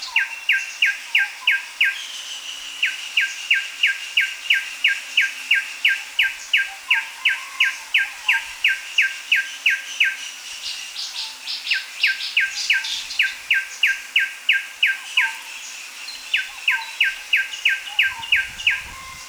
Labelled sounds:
Pin-striped Tit-Babbler (Mixornis gularis)
- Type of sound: song
- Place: Kaziranga National Park Head Quarters, Golaghat, Assam, India
- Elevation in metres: 90
- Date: 2017-03-10 05:15
- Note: On secondary forest slope above Jupuri Ghar Hotel in Kahora